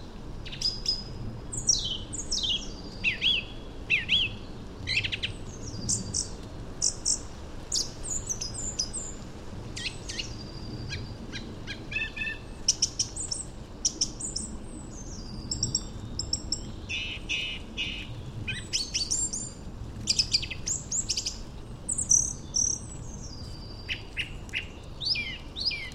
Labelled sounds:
Song Thrush (Turdus philomelos)
- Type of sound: song